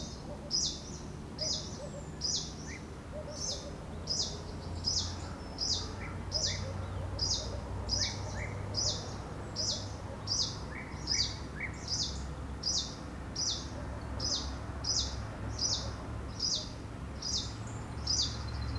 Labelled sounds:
Greenish Warbler (Phylloscopus trochiloides)
- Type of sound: call